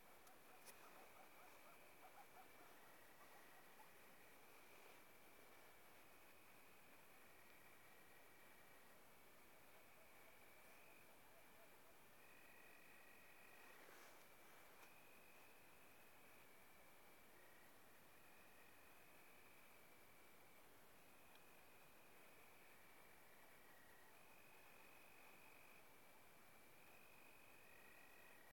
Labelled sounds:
Whiskered Screech Owl (Megascops trichopsis)